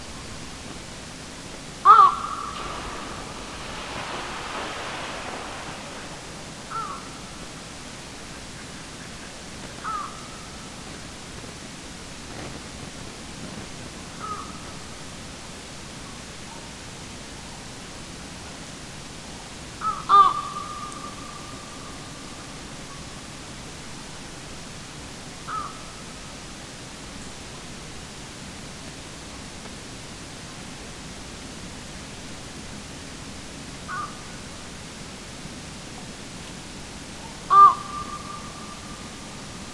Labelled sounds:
Eurasian Bittern (Botaurus stellaris)
- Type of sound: nocturnal flight call
- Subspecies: stellaris
- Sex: male
- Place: Dolina Rurzycy, Wałcz (near Głowaczewo), Wałcz County, West Pomeranian Voivodeship, Poland
- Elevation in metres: 90
- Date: 2022-04-26 21:03
- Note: Two individuals passing between forest lakes